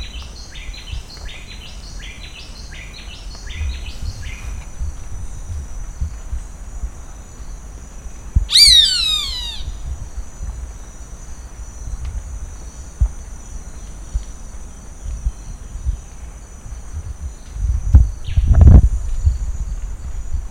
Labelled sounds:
Roadside Hawk (Rupornis magnirostris)
- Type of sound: call